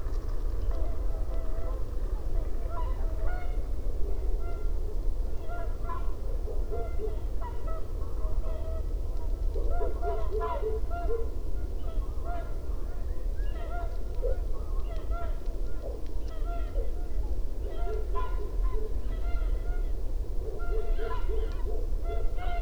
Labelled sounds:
Whooper Swan (Cygnus cygnus)
- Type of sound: call
- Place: Tacumshin Lake (East End), County Wexford, Ireland
- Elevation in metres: 0
- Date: 2022-12-11 01:00